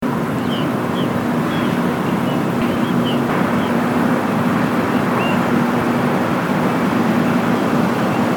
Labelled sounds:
Wood Thrush (Hylocichla mustelina)
- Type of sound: flight call, nocturnal flight call
- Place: Boone, Watauga County, North Carolina, United States
- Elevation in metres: 1000
- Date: 2019-09-25 06:00
- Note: Recorded early in the morning, between 6:05 am and 6:23 am. Totally dark, did not see any birds